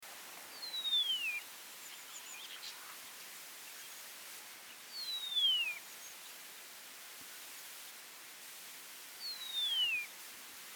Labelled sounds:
Eastern Long-billed Lark (Certhilauda semitorquata)
- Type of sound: song
- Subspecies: semitorquata
- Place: Wakkerstroom "Lark Loop", Pixley Ka Seme Local Municipality, Eastvaal District Council, Mpumalanga, South Africa
- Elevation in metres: 1900
- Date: 2019-11-02 10:15